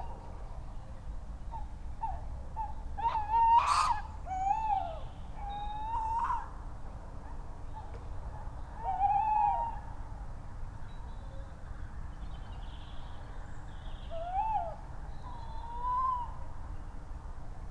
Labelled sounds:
Tawny Owl (Strix aluco)